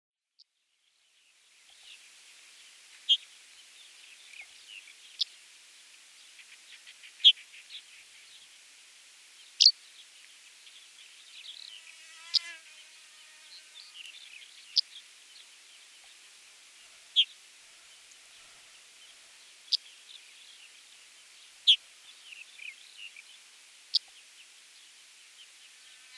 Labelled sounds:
Red-headed Bunting (Emberiza bruniceps)
- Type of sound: call
- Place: Akchi, Alakol lake, Kazakhstan
- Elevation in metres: 360
- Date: 2013-07-08 10:20